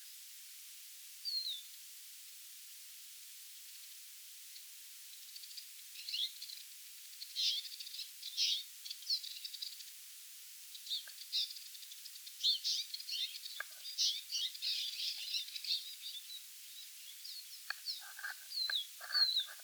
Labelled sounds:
Eurasian Siskin (Spinus spinus)
- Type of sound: flight call
- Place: Nowy Sącz, Nowy Sącz, Małopolskie, Poland
- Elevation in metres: 300
- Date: 2021-02-20 12:00